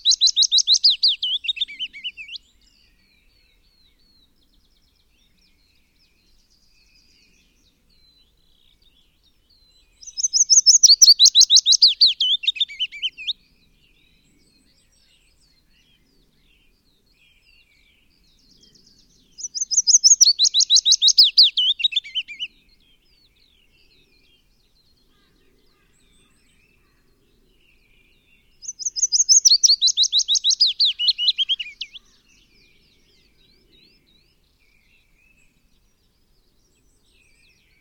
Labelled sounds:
Willow Warbler (Phylloscopus trochilus)
- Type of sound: song